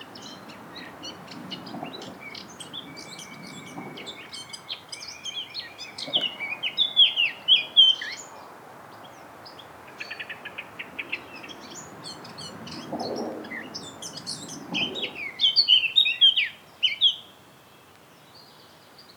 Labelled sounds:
Eurasian Blackcap (Sylvia atricapilla)
- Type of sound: song